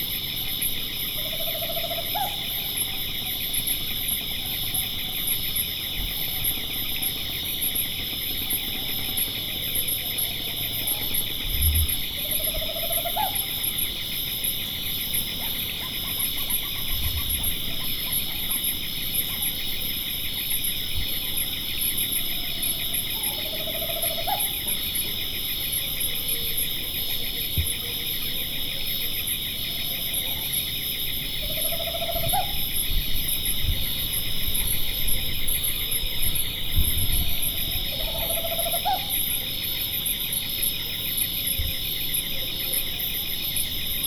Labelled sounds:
Tropical Screech Owl (Megascops choliba)
- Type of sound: song
- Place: Bituima, Cundinamarca, Colombia
- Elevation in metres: 1300
- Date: 2020-12-30 06:30